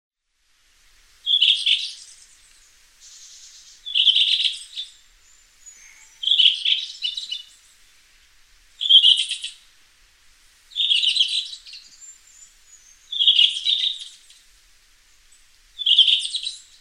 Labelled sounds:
Glossy-black Thrush (Turdus serranus)
- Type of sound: song
- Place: Colonia Tovar area, Aragua, Venezuela
- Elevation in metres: 1800
- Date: 1992-06-07
- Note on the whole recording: ID certainty 100%. (Archiv. tape 3 side A track 4 seq. A)